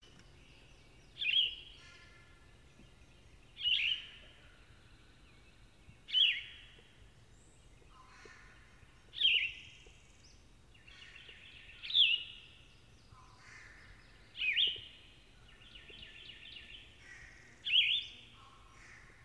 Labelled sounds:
Yellow-throated Vireo (Vireo flavifrons)
- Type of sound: song
- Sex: male
- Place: Wright Lake, Franklin Co., FL, United States
- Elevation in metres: 10
- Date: 2018-04-18 08:30
- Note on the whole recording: No modification. Bird singing from oak tree in camp ground about 40 feet up